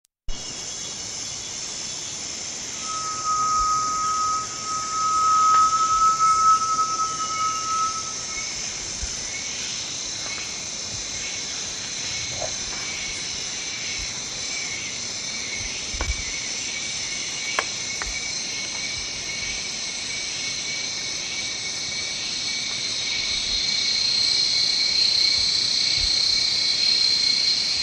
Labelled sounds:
Brazilian Tinamou (Crypturellus strigulosus)
- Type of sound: song
- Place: Pantiacolla Lodge, Manu, Madre de Dios, Peru
- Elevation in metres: 600
- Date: 2003-09-30